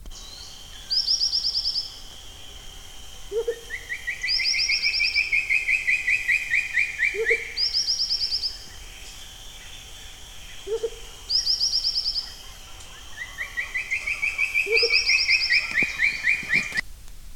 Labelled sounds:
White-lored Tyrannulet (Ornithion inerme)
- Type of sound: song
- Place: Lower Rio Caura area, Bolivar, Venezuela
- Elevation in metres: 50
- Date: 1992-04-16
- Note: ID certainty 100%. (Archiv. tape 2 side A track 26 seq. A)